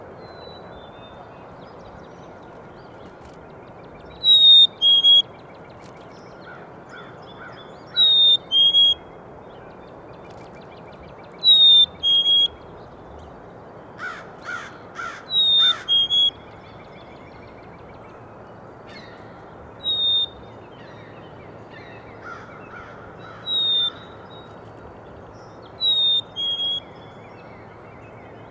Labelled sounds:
Black-capped Chickadee (Poecile atricapillus)
- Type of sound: song
- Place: Ottawa, Ottawa Division, Ontario, Canada
- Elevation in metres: 60
- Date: 2017-04-09 07:00
- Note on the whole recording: Recorded using Sennheiser ME66, Tascam DR-05